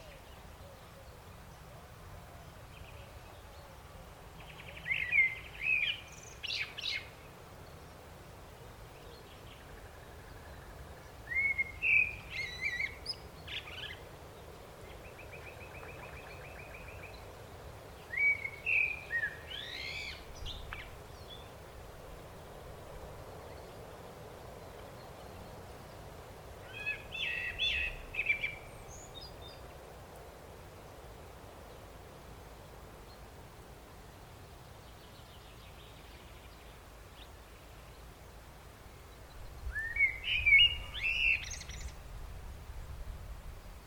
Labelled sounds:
Common Blackbird (Turdus merula)